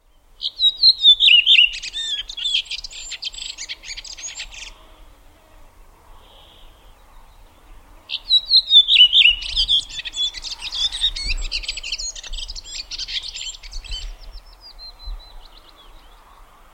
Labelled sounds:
Redwing (Turdus iliacus)
- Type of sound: song
- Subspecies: iliacus
- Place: Appuljärvi, Vehmaa, Vakka-Suomi, Finland
- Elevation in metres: 30
- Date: 2009-06-30 07:00